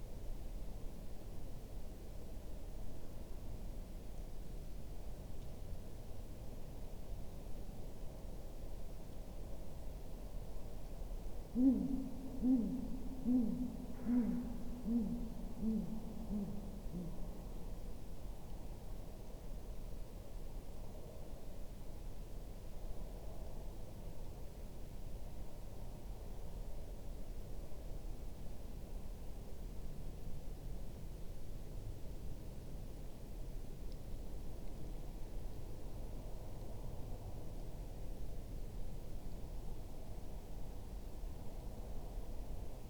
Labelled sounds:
Great Grey Owl (Strix nebulosa)
- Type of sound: song